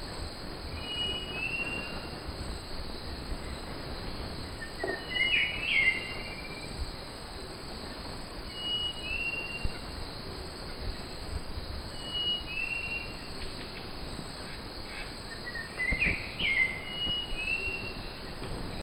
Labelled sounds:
Red-crowned Ant Tanager (Habia rubica)
- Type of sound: song